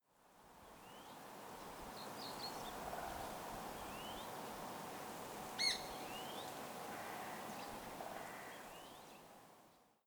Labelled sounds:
Lesser Spotted Woodpecker (Dryobates minor)
- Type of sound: song
- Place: Vartiokylänlahti, Helsinki, Uusimaa, Finland
- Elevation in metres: 0
- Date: 2020-03-29 07:30